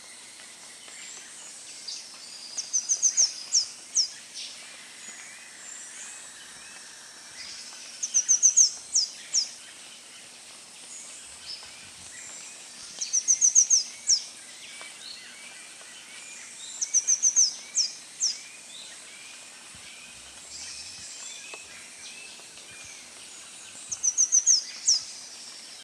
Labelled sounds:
Rufous-headed Tanager (Hemithraupis ruficapilla)
- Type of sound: dawn song
- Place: Parque do Zizo, Tapiraí, São Paulo, Brazil
- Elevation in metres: 670
- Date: 2007-04-04 6:25
- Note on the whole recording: DCB 575-3A